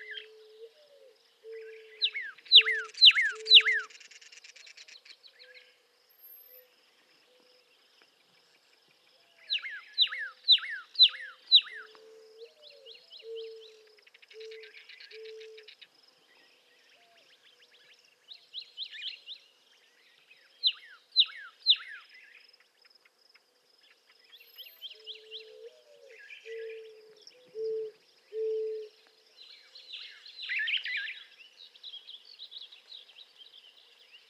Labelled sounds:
Pyrrhuloxia (Cardinalis sinuatus)
- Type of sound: song